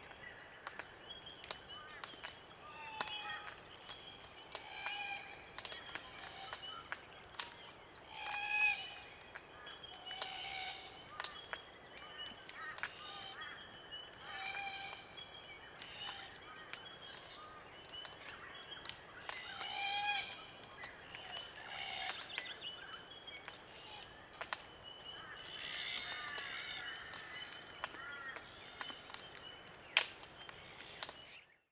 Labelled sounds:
Glossy Black Cockatoo (Calyptorhynchus lathami)
- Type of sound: call